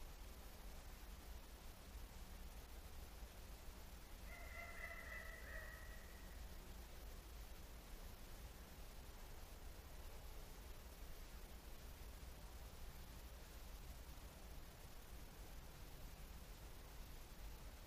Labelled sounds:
Eurasian Eagle-Owl (Bubo bubo)